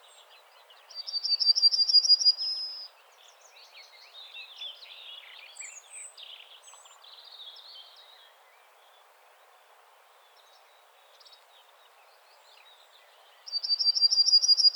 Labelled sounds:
Yellowhammer (Emberiza citrinella)
- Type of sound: song